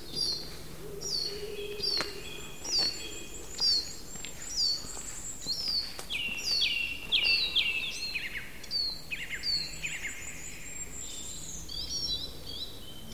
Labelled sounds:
Eurasian Siskin (Spinus spinus)